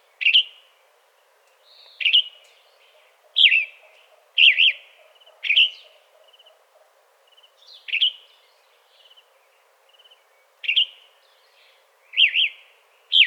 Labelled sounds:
Flame-colored Tanager (Piranga bidentata)
- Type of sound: song